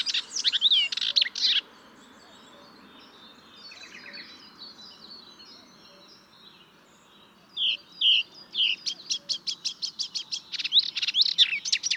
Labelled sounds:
Melodious Warbler (Hippolais polyglotta)
- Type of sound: song